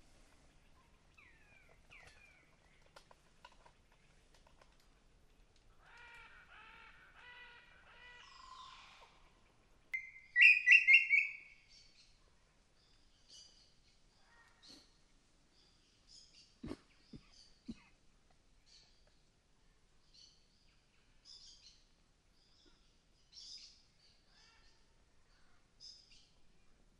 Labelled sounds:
Brown Tinamou (Crypturellus obsoletus)
- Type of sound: song